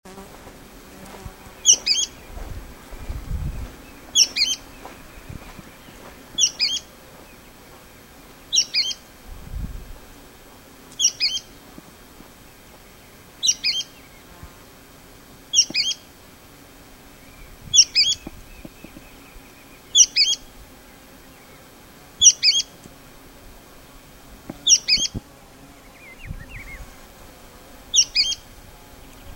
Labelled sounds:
Sooty-fronted Spinetail (Synallaxis frontalis)
- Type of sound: song
- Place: Parque Municipal de Mucugê, Mucugê, Bahia., Brazil
- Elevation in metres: 900
- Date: 2014-01-19 11:00